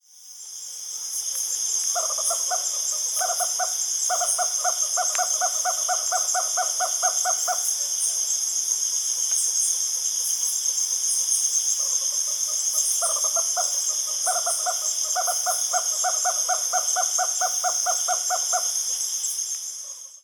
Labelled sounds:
Andaman Scops Owl (Otus balli)
- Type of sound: song
- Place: Kalatang, South Andaman County, Andaman and Nicobar Islands, India
- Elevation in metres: 90
- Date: 2022-12-12 07:30